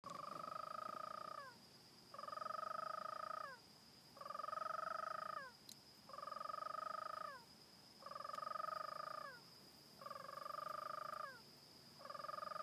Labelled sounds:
Ash-throated Crake (Mustelirallus albicollis)
- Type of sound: song
- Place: Mogi das Cruzes, São Paulo, Brazil
- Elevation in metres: 750
- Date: 2018-05-03 11:30